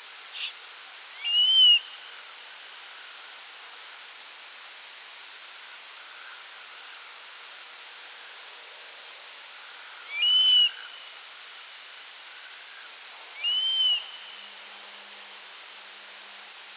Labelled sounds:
Eurasian Stone-curlew (Burhinus oedicnemus)